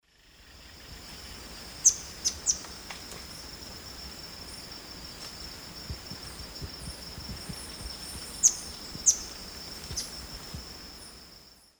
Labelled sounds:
Golden Tanager (Tangara arthus)
- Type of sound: call
- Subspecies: aequatorialis
- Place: Napo: 3 km NW Guagua Sumaco, Ecuador
- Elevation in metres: 1260
- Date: 1996-01-21